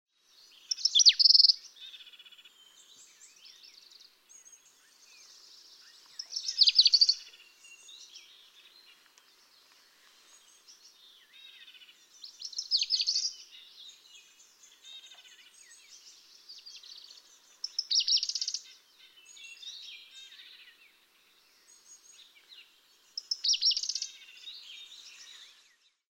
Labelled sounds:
Yellow-streaked Warbler (Phylloscopus armandii)
- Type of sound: song
- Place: Beishan National Forest Park, Qinghai, China
- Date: 2019-07-07 07:30